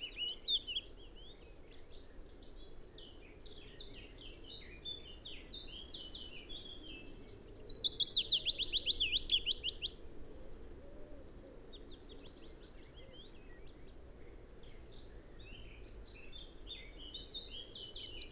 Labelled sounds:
Willow Warbler (Phylloscopus trochilus)
- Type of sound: song